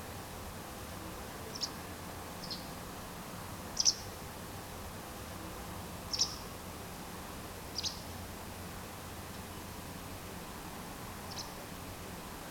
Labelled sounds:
White Wagtail (Motacilla alba)
- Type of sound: call, flight call, nocturnal flight call
- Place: Rochefort, Charente-Maritime, Nouvelle-Aquitaine, France
- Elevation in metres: 10
- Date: 2023-12-03 07:30